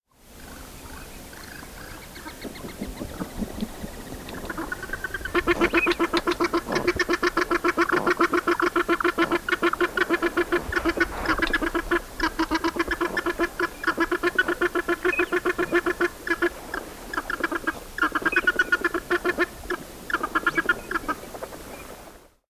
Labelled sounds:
Andean Goose (Chloephaga melanoptera)
- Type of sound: call
- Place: Chivay area, Peru
- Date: 2009-08-04 12:00
- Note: ID certainty 100%. (Archiv. tape 548 side A track 49 seq. A)